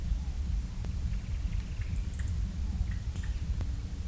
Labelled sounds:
Rusty-fronted Tody-Flycatcher (Poecilotriccus latirostris)
- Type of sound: call
- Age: adult
- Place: Hidrolândia, Mata do bacuri - Goiás, Brazil
- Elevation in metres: 750
- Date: 2023-06-18 6:56
- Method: in the hand